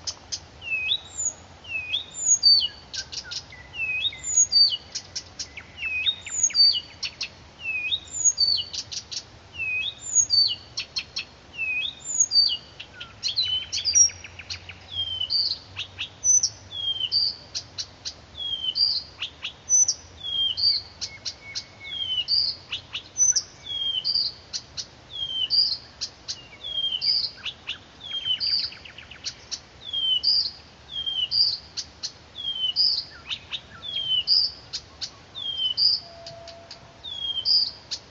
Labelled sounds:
Blyth's Reed Warbler (Acrocephalus dumetorum)
- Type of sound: song